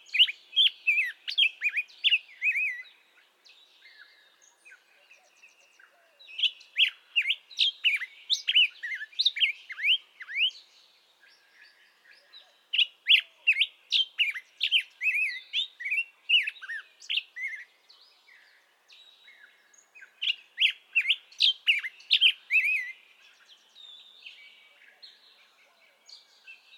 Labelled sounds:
Black-headed Grosbeak (Pheucticus melanocephalus)
- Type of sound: song